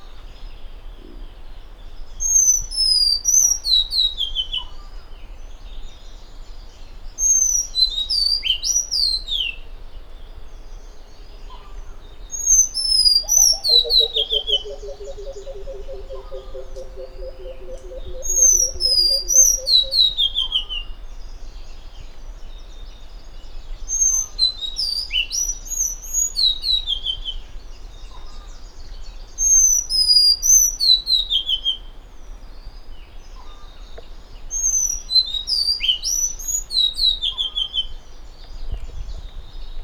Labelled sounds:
Madagascar Magpie-Robin (Copsychus albospecularis)
- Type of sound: song